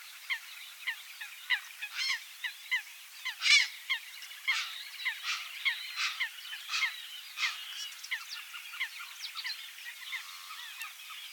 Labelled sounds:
Grey Heron (Ardea cinerea)
- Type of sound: alarm call, call
- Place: Portiragnes, Hérault, Occitanie, France
- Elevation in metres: 0
- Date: 2021-05-06 08:00